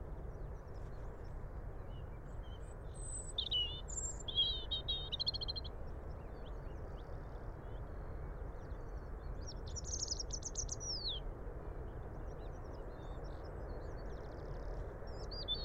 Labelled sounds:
European Robin (Erithacus rubecula)